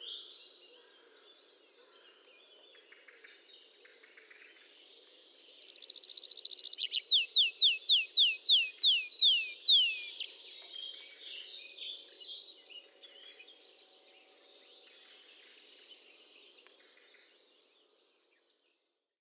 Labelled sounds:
Tree Pipit (Anthus trivialis)
- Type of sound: song